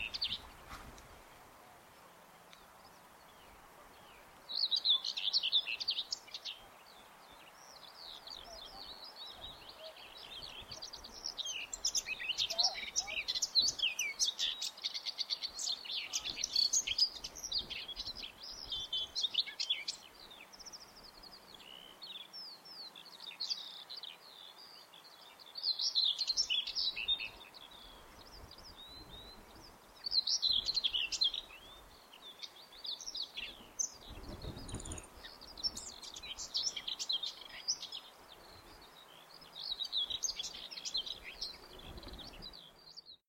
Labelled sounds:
Common Whitethroat (Curruca communis)
- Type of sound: song